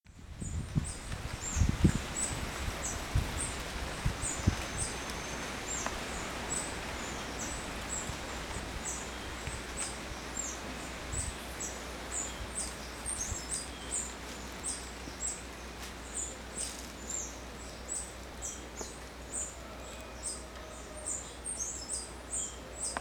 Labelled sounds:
Stripe-throated Hermit (Phaethornis striigularis)
- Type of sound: song
- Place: Antón, Cocle, Panama
- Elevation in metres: 800
- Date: 2014-03-25 14:00
- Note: Birds at probable lek site